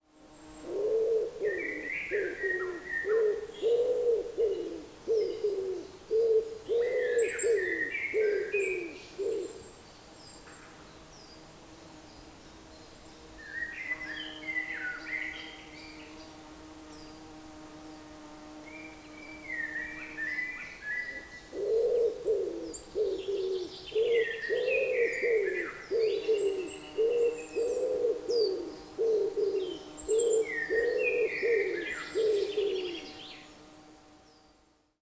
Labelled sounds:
Common Wood Pigeon (Columba palumbus)
- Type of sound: song
- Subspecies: palumbus
- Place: Fridefont, Cantal, Auvergne Rhône-Alpes, France
- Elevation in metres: 800
- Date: 2016-04-10 10:25